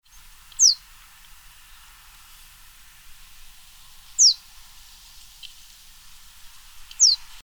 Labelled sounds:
Common Reed Bunting (Emberiza schoeniclus)
- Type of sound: call
- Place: Knokke-Heist, West-Vlaanderen, Vlaanderen, Belgium
- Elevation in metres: 0
- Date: 2016-10-23